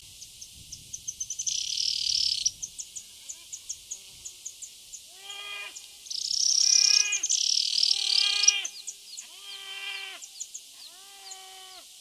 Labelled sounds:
Cream-winged Cinclodes (Cinclodes albiventris)
- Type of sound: song
- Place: Bosque Unchog, Huánuco, Peru
- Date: 2008-07-29 10:00
- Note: ID certainty 100%. (Archiv. tape 533 side A track 120 seq. A)